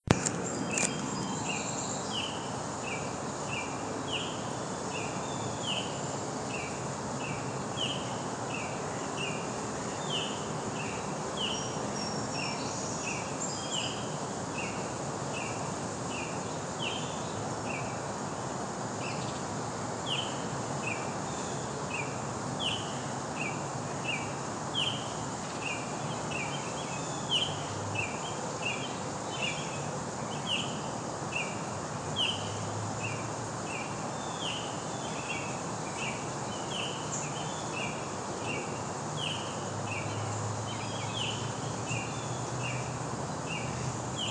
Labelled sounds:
Baltimore Oriole (Icterus galbula)
- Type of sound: call, song
- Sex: male
- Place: Millbury, Worcester, Massachusetts, United States
- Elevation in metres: 120
- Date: 2013-06-13 06:10
- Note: Male singing, scold call coming from another Oriole. Background Traffic-No Playback, singing from high in a pine